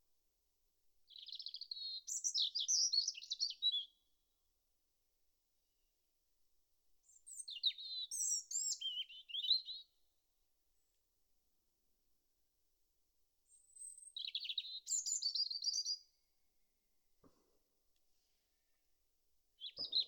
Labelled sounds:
European Robin (Erithacus rubecula)
- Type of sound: song